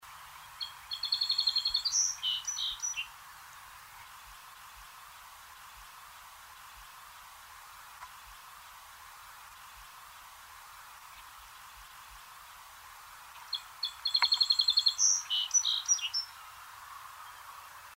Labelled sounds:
Song Sparrow (Melospiza melodia)
- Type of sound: song
- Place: Riviera Rd, backyard, United States
- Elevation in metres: 320
- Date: 2015-03-15 07:30